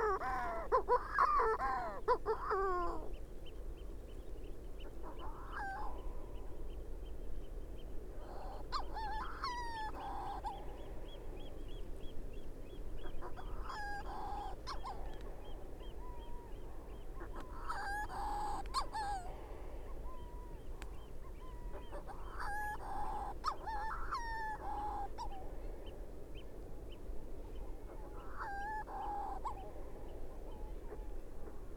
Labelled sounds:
Manx Shearwater (Puffinus puffinus)